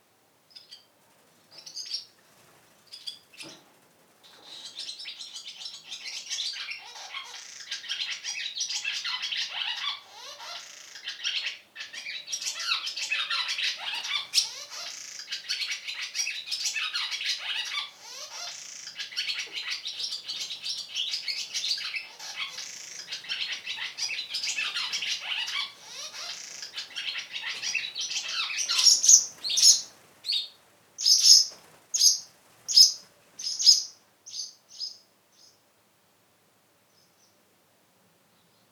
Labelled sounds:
Barn Swallow (Hirundo rustica)
- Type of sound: alarm call, call
- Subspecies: rustica
- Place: Paslières, Puy-de-Dôme, Auvergne-Rhône-Alpes, France
- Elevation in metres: 400
- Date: 2019-08-08 11:00
- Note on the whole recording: Remotely recorded (a few seconds after XC492099) in a garden shed with one natural nest (active this season, current status unclear) where ~12 adult birds like to hang out. Background noises: some human noises from the neighbour Distance: ~2m Equipment: Tascam DR-100mkIII + Sennheiser ME66/K6 + Rycote Super Softie Edits: none